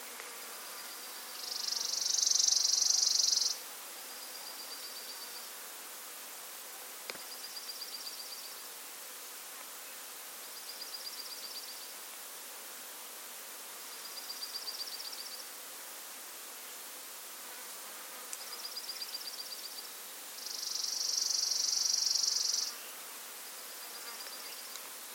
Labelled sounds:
Chipping Sparrow (Spizella passerina)
- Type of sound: song
- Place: Hualapai Mountains, Mohave County, Arizona, United States
- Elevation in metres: 2200
- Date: 2013-05-18 10:05